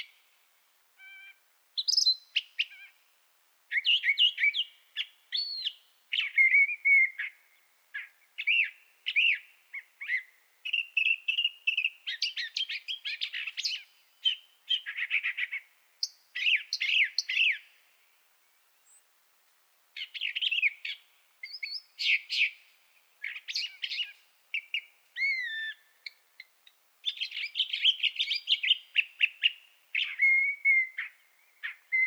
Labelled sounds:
Crissal Thrasher (Toxostoma crissale)
- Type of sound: song
- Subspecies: crissale
- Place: San Bernardino National Wildlife Refuge, Cochise County, Arizona, United States
- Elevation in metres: 1100
- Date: 2010-03-05 08:39